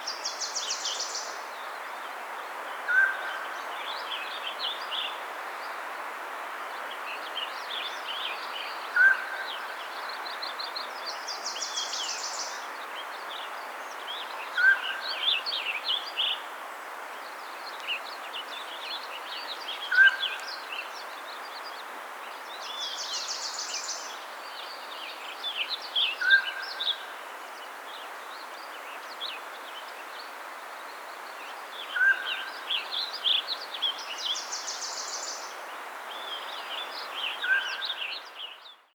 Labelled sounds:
Mountain Quail (Oreortyx pictus)
- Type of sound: call